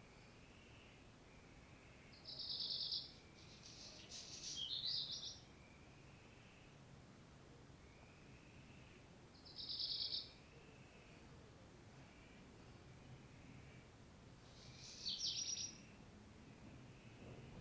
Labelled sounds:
Black Redstart (Phoenicurus ochruros)
- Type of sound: song